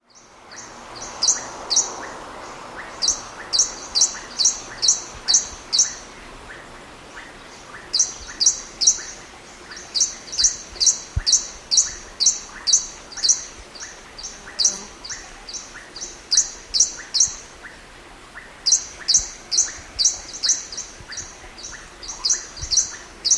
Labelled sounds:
Brown Violetear (Colibri delphinae)
- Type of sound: song
- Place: La Escalera, Bolívar, Venezuela
- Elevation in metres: 1400
- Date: 2010-02-14 00:00